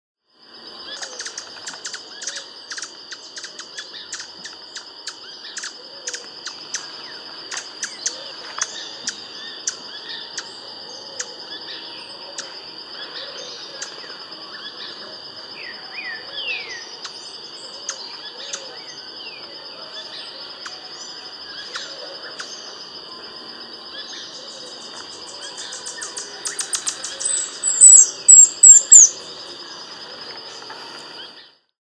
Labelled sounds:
Rufous-tailed Hummingbird (Amazilia tzacatl)
- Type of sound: call, song
- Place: Reserva Natural Gaia, Ibagué, Tolima, Colombia
- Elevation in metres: 1400
- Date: 2016-06-01 07:14